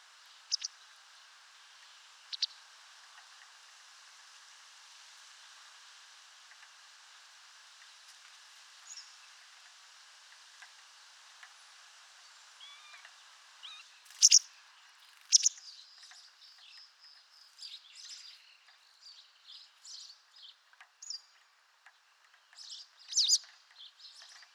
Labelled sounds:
White Wagtail (Motacilla alba)